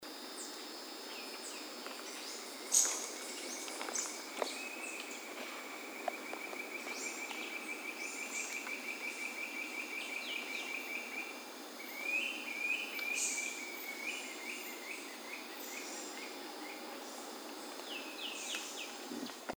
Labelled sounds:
Guianan Puffbird (Notharchus macrorhynchos)
- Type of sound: song
- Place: Brownsberg, Suriname
- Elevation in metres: 450
- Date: 2011-03-17 11:30
- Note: Song from an unseen bird in canopy about 20m up. Part of a mixed canopy flock